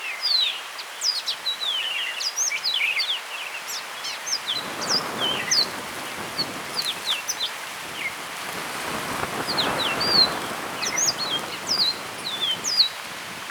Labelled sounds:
Yellow-fronted Canary (Crithagra mozambica)
- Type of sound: song
- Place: Black River Gorges National Park, Savanne, Mauritius
- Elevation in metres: 650
- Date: 2014-11-14 11:00